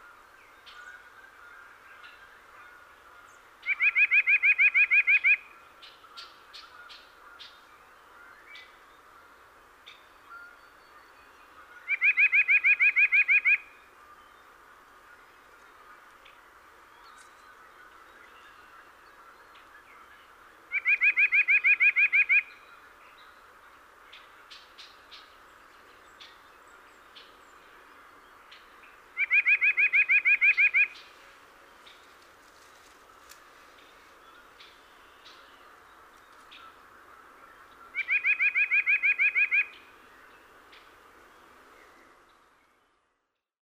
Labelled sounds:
White-breasted Nuthatch (Sitta carolinensis)
- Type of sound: song